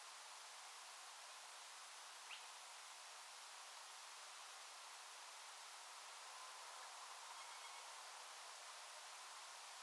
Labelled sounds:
Spotted Crake (Porzana porzana)
- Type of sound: nocturnal flight call
- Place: Fontaine-le-Comte, Vienne, Nouvelle-Aquitaine, France
- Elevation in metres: 140
- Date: 2020-04-15 03:18
- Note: night calls, 03h18 AM, 2 very different calls, not sure it's a bird